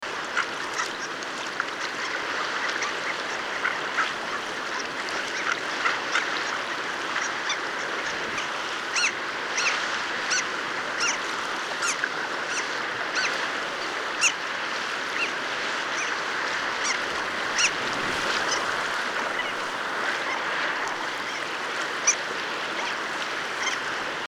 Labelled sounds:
Harlequin Duck (Histrionicus histrionicus)
- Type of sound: call, song
- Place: Laxån, Mývatn, Iceland
- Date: 2011-05-29 18:28
- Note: Call from female and song of male